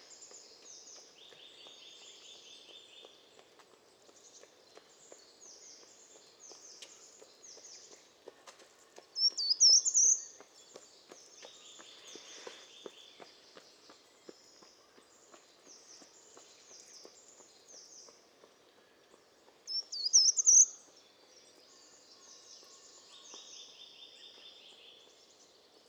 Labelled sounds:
Short-toed Treecreeper (Certhia brachydactyla)
- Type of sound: song